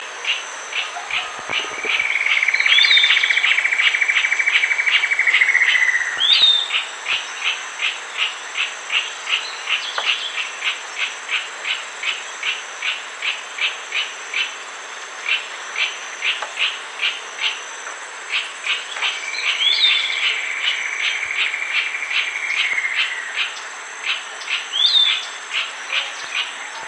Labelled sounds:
Cinnamon-throated Woodcreeper (Dendrexetastes rufigula)
- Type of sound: song
- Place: Roura, Beauséjour, French Guiana
- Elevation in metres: 110
- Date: 2018-04-04 09:00